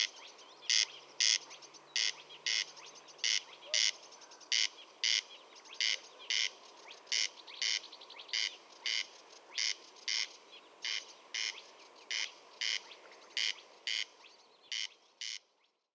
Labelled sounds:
Corn Crake (Crex crex)
- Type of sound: song